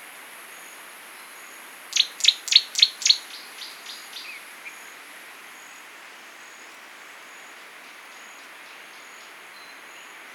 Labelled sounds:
Green-backed Camaroptera (Camaroptera brachyura)
- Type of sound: song